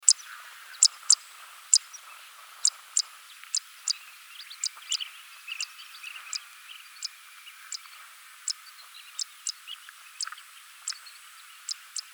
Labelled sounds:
Zitting Cisticola (Cisticola juncidis)
- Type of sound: song
- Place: Wayau, Indonesia
- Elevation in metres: 3
- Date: 2019-08-29 11:20